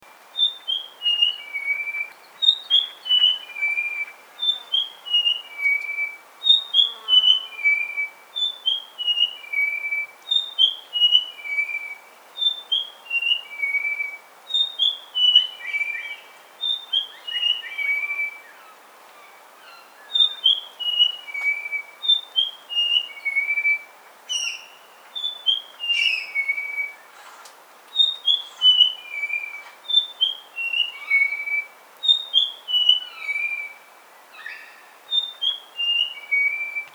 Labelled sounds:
Papuan Logrunner (Orthonyx novaeguineae)
- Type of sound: song
- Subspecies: victorianus
- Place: Papua Barat, nr top of Baliem Valley, Lake Habbema trek, Indonesia
- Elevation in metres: 3300
- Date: 2013-07-22 13:59
- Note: One of same pair as XC167194